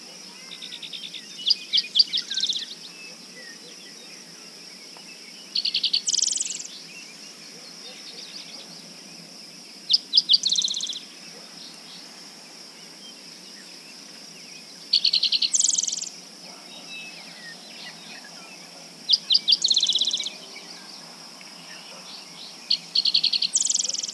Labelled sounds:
Spotted Towhee (Pipilo maculatus)
- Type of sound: song